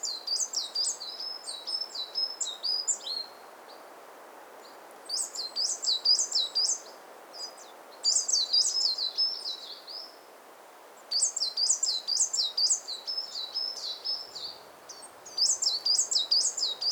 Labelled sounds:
Coal Tit (Periparus ater)